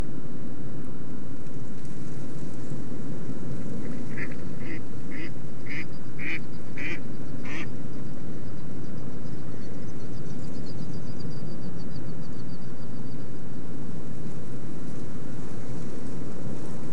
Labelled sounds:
Mallard (Anas platyrhynchos)
- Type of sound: nocturnal flight call
- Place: Tacumshane, Wexford, County Wexford, Ireland
- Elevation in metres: 0
- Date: 2022-01-05 00:00